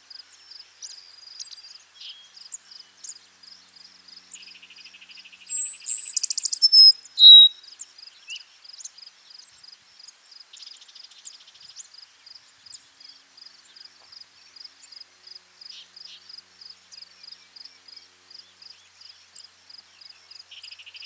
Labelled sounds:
Cassin's Sparrow (Peucaea cassinii)
- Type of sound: song